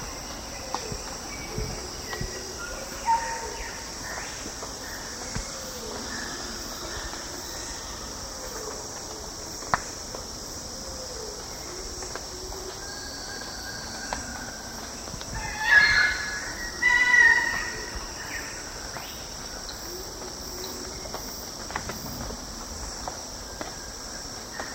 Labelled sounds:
New Guinea Scrubfowl (Megapodius decollatus)
- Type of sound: song